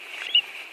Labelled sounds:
American Golden Plover (Pluvialis dominica)
- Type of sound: flight call
- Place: Barrow, North Slope, Alaska, United States
- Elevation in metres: 0
- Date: 2008-06-15 12:00